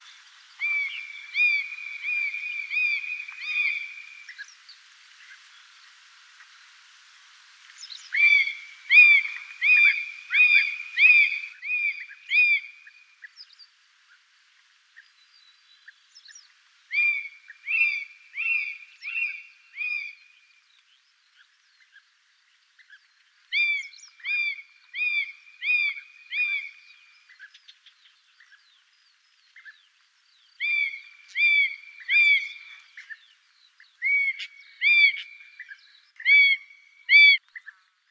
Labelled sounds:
Long-legged Buzzard (Buteo rufinus)
- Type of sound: flight call
- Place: Somova, Comuna Somova, Județul Tulcea, Romania
- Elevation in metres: 100
- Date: 2014-06-22 06:00
- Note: An adult buzzard flies above an abandoned quarry and calls